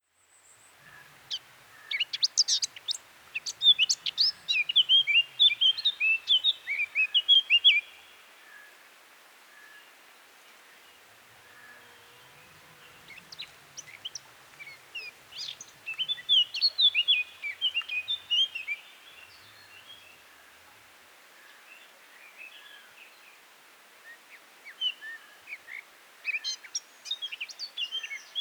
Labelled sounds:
Eurasian Blackcap (Sylvia atricapilla)
- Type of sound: song
- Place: Mercantour National Park (near Breil-sur-Roya), Alpes-Maritimes, Provence-Alpes-Côte d'Azur, France
- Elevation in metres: 600
- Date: 2015-04-06 11:00